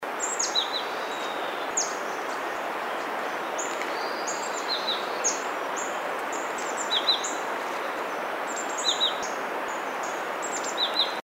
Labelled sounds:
Green-backed Tit (Parus monticolus)
- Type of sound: call
- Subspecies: yunnanensis
- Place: Jigme Dorji National Park, Tashitang, Bhutan
- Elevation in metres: 1700
- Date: 2012-11-05 14:00